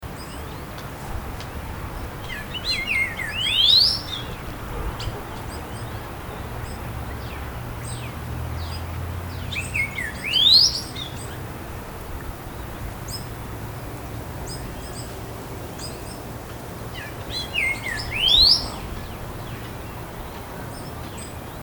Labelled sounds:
Melodious Blackbird (Dives dives)
- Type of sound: song
- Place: Tegucigalpa, Departamento de Francisco Morazán, Honduras
- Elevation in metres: 1000
- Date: 2019-07-04 07:00